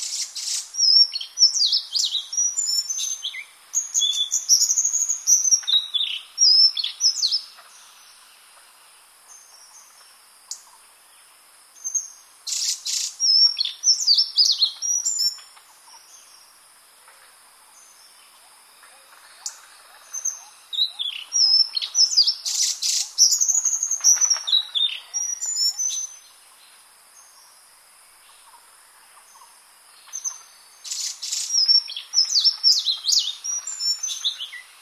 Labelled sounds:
Rufous-browed Flycatcher (Anthipes solitaris)
- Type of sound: song